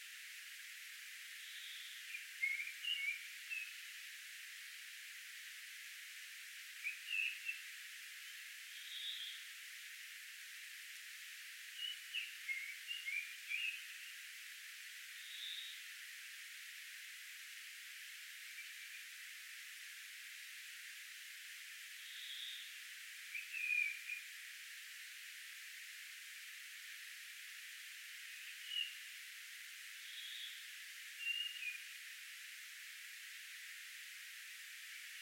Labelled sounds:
Mistle Thrush (Turdus viscivorus)
- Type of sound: song